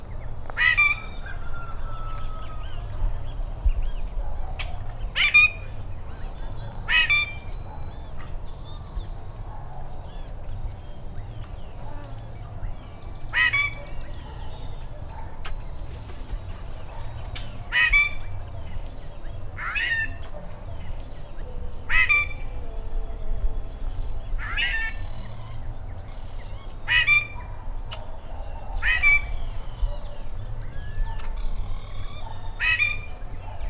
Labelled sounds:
Mexican Cacique (Cassiculus melanicterus)
- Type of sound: song
- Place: Puerto Arista, Chiapas, Mexico
- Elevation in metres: 3
- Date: 2006-01-07 9:00